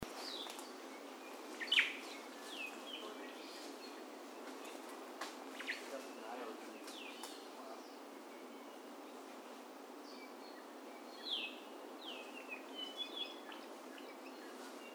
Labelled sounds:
Omao (Myadestes obscurus)
- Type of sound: call, song
- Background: Iiwi (Drepanis coccinea)
- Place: Pu'u O'o trail, E slope Mauna Kea, Hawai'i (Big Is), HA, United States
- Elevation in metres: 1750
- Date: 2008-03-24 13:30
- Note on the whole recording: Natural song and calls (rising chatter) from bird in understory of koa forest